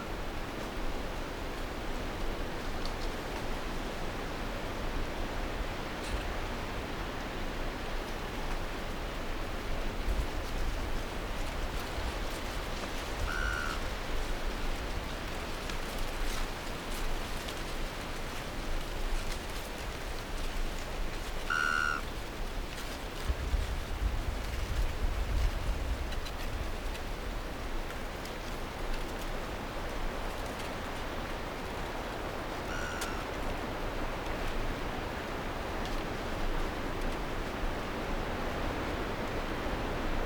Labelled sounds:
Northern Bentbill (Oncostoma cinereigulare)
- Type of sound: song